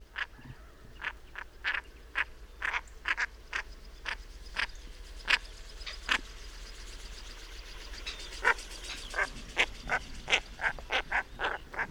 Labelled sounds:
Red-breasted Merganser (Mergus serrator)
- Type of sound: flight call
- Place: Sönnerstgrundet, Umeå, Västerbottens län, Sweden
- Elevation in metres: 0
- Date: 2018-07-09 06:00